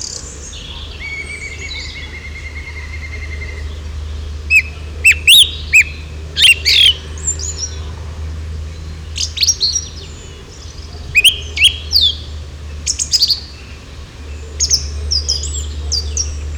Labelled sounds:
Song Thrush (Turdus philomelos)
- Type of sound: song